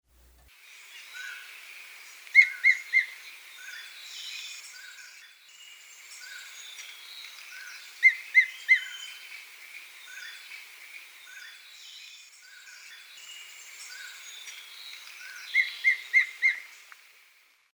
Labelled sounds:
Smoky Bush Tyrant (Myiotheretes fumigatus)
- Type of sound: call
- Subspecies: fumigatus
- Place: Napo: 'Cabañas San Isidro', 1-2 km SW Cosanga, Ecuador
- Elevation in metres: 2050
- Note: Moore et al. 2013: Bird Sounds of Ecuador DVD Pair. Intervals shortened